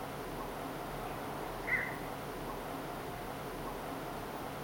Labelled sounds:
Little Bittern (Ixobrychus minutus)
- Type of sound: NFC, Nocturnal Flight Call, flight call
- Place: Rochefort, Charente-Maritime, Nouvelle-Aquitaine, France
- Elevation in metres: 0
- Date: 2019-05-08 01:30
- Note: Nocturnal Migration, Night Flight Call